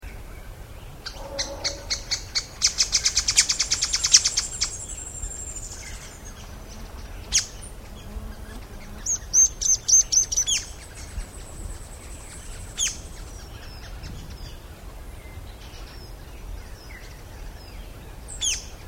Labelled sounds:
Buff-browed Foliage-gleaner (Syndactyla rufosuperciliata)
- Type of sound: call
- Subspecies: oleaginea
- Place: Río Escalera lower camp, Tariquia, Tarija, Bolivia
- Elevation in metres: 2000
- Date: 1992-10-02